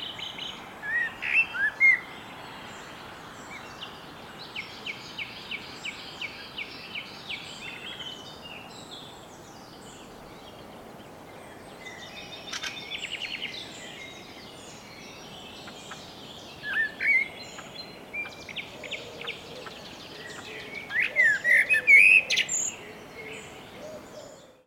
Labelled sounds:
Common Blackbird (Turdus merula)
- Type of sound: song